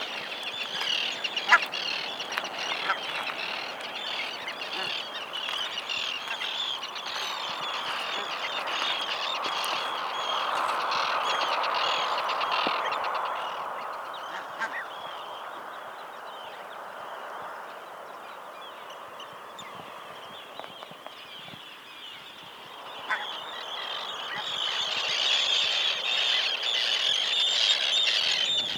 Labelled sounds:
Barnacle Goose (Branta leucopsis)
- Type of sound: alarm call
- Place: Eastern Region, Iceland
- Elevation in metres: 10
- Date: 2018-08-09 19:00